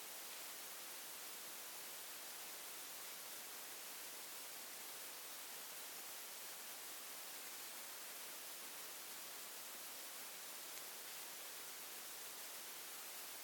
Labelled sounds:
Boreal Owl (Aegolius funereus)
- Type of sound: song